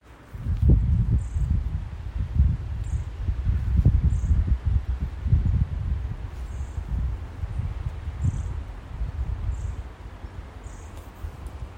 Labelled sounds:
Eurasian Nuthatch (Sitta europaea)
- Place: Uppsala Akademiska ing 78-85 (near Uppsala), Uppsala, Uppsala län, Sweden
- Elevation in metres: 20
- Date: 2024-01-23 12:08